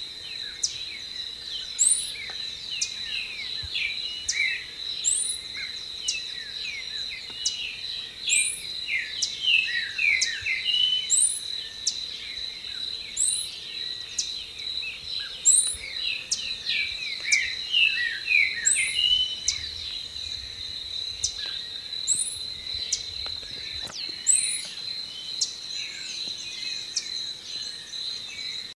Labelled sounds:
Paradise Tanager (Tangara chilensis)
- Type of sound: song